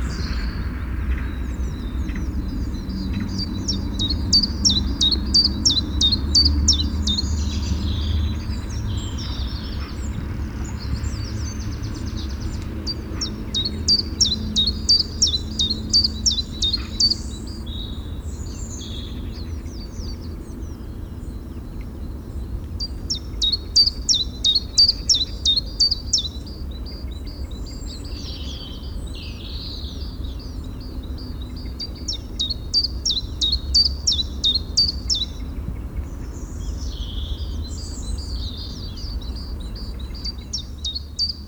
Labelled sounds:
Common Chiffchaff (Phylloscopus collybita)
- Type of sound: song